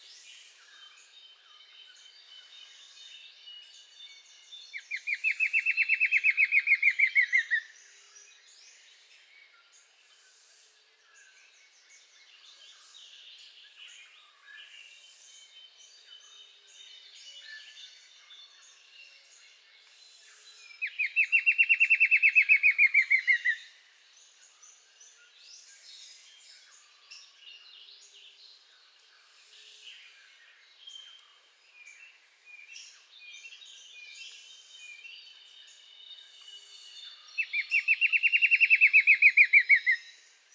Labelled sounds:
Ivory-billed Woodcreeper (Xiphorhynchus flavigaster)
- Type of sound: song